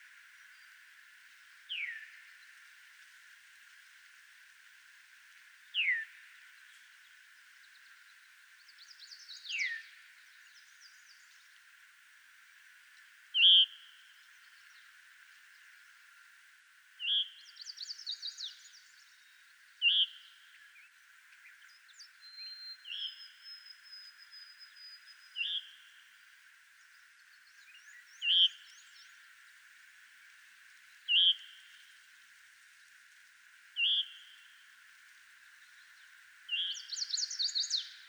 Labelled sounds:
Veery (Catharus fuscescens)
- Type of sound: call